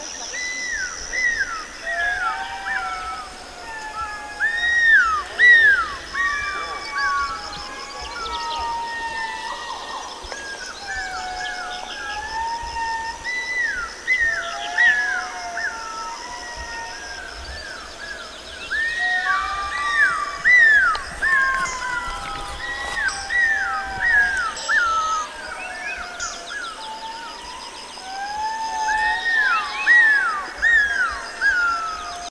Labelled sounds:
Cuckoo Roller (Leptosomus discolor)
- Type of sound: song